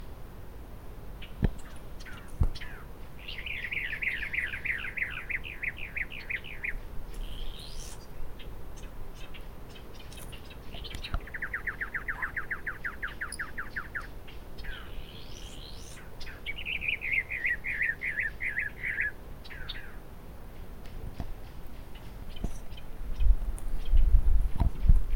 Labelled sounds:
Brown-crowned Tchagra (Tchagra australis)
- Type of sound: song
- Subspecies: emini
- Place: Rwenzori Mountains, Western Region, Uganda
- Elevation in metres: 1500
- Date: 2023-06-26 09:30